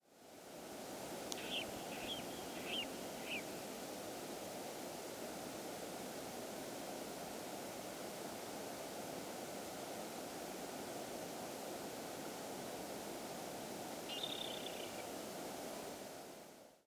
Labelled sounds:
Water Rail (Rallus aquaticus)
- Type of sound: nocturnal flight call
- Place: Tarnos, Landes, Nouvelle-Aquitaine, France
- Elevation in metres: 40
- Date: 2021-03-16 00:15